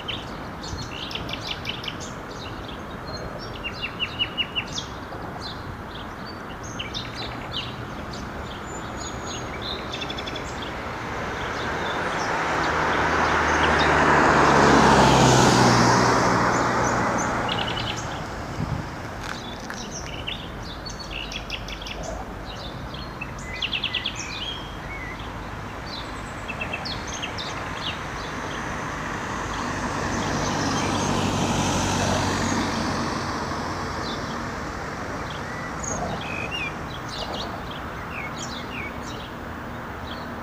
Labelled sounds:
Common Nightingale (Luscinia megarhynchos)
- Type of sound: song